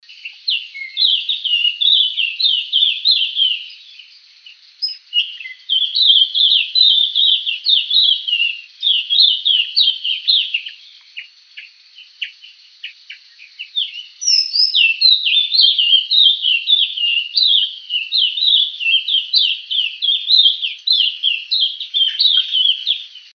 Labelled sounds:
Malagasy White-eye (Zosterops maderaspatanus)
- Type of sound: song
- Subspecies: maderaspatanus
- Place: Masoala National Park, Madagascar
- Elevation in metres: 20
- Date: 2012-10-30